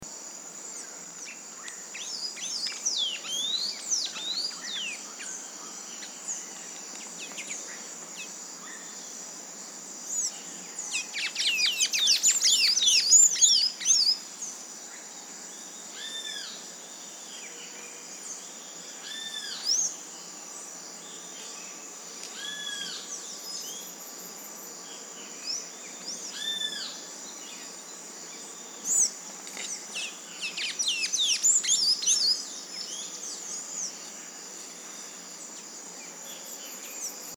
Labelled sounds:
Sayaca Tanager (Thraupis sayaca)
- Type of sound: duet, song
- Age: adult
- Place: Reserva Ecológica dos Petroleiros, Tinguá, Nova Iguaçu, RJ, Brazil
- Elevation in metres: 100
- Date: 2020-09-30 17:30
- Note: Two individuals together, probably a couple